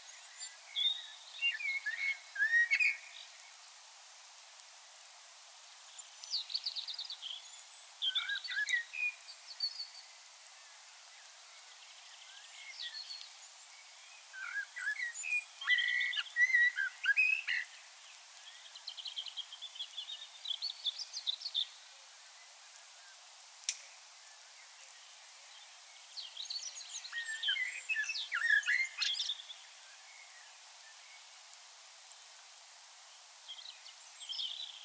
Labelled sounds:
Common Blackbird (Turdus merula)